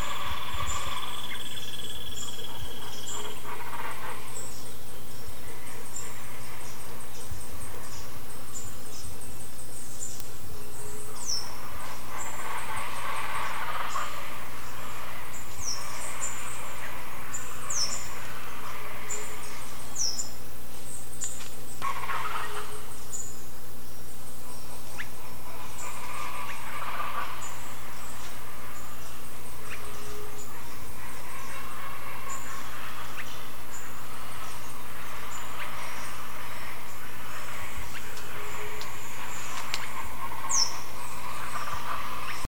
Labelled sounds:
Fan-tailed Warbler (Basileuterus lachrymosus)
- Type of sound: call